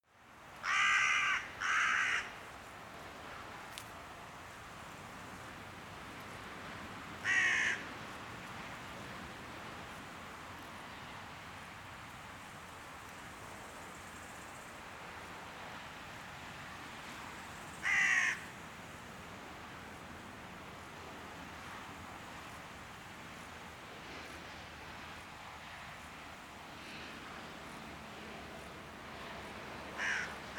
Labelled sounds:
Carrion Crow (Corvus corone)
- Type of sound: call
- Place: La Couvertoirade, Aveyron, Occitanie, France
- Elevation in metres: 700
- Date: 2017-08-09 14:05